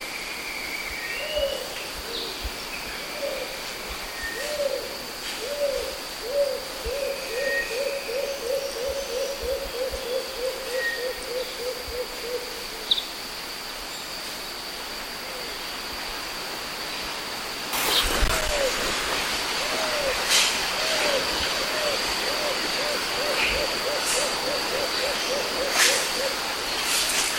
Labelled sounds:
Rose-crowned Fruit Dove (Ptilinopus regina)
- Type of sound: song
- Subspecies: xanthogaster
- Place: Damar Island, Southwest Maluku, Indonesia
- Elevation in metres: 320
- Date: 2014-10-16 12:30
- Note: filtered for wind noise